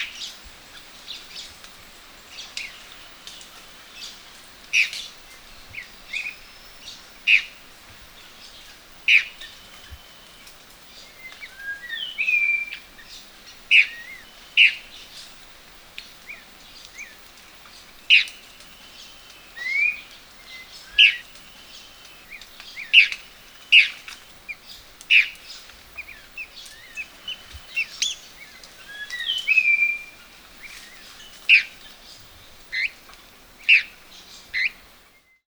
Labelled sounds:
Saturnine Antshrike (Thamnomanes saturninus)
- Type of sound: call